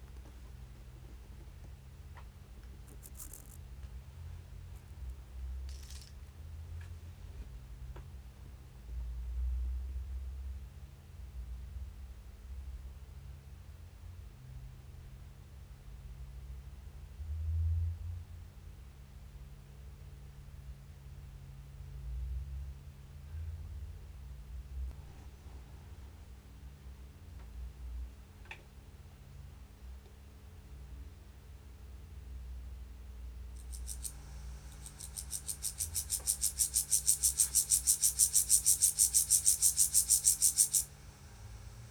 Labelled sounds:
Heath Grasshopper (Chorthippus vagans)
- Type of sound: calling song
- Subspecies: cypriotus
- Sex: male
- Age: adult
- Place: Mt. Olympos, Troodos, loc1, Cyprus
- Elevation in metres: 1930
- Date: 2001-07-29 14:30
- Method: studio recording
- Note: specimen A, coll. Willemse, 25°C